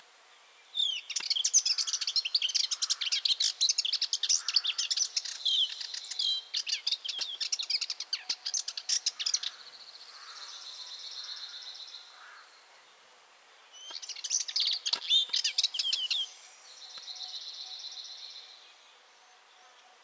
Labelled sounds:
Eastern Subalpine Warbler (Curruca cantillans)
- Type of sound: song
- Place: Lesvos, North Aegean Region, Decentralized Administration of the Aegean, Greece
- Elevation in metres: 20
- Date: 2023-05-04 11:34